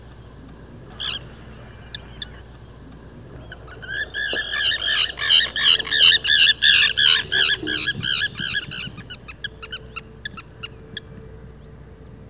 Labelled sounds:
Common Tern (Sterna hirundo)
- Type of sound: flight call
- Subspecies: hirundo
- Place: Montfoort, Montfoort, Utrecht, Netherlands
- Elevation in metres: 0
- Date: 2021-06-26 18:05